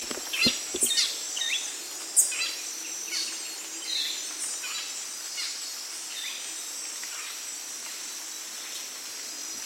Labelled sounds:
Caica Parrot (Pyrilia caica)
- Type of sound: flight call
- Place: Kourou, piste de la Montagne Plomb, French Guiana
- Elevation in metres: 10
- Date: 2019-04-30 11:00